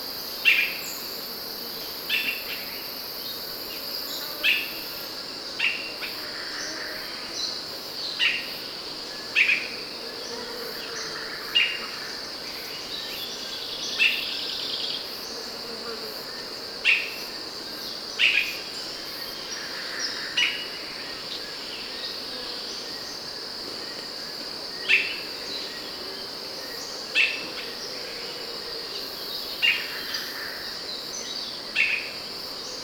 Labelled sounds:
Yellow-streaked Greenbul (Phyllastrephus flavostriatus)
- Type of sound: call
- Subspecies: uzungwensis
- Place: Vikongwa camp and general area, Ndundulu, Udzungwa Mts, Tanzania
- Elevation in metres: 1385
- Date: 2018-11-02 08:31